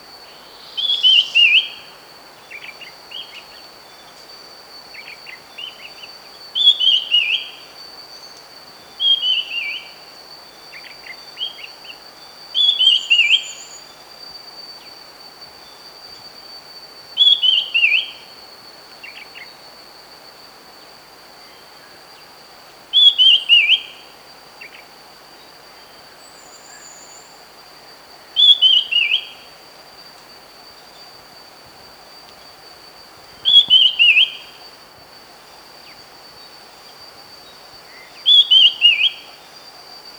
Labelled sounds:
Mountain Wren-Babbler (Gypsophila crassa)
- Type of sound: song
- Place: Silau Silau trail, Mount Kinabalu, Sabah, Borneo, Malaysia
- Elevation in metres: 1600
- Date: 1982-11-10 14:00